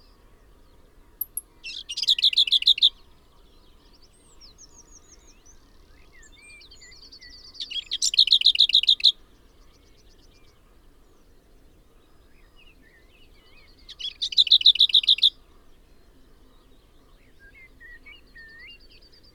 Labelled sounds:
Lesser Whitethroat (Curruca curruca)
- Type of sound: song